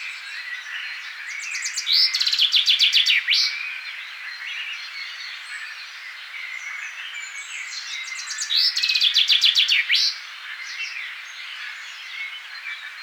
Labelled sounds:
Common Chaffinch (Fringilla coelebs)
- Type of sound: song